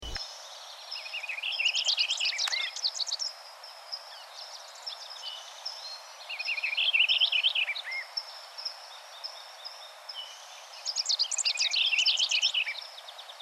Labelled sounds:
Purple Finch (Haemorhous purpureus)
- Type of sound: song
- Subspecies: californicus
- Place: Big Springs Trail, Tilden Regional Park, Contra Costa County, California, United States
- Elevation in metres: 390
- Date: 2012-06-09 07:30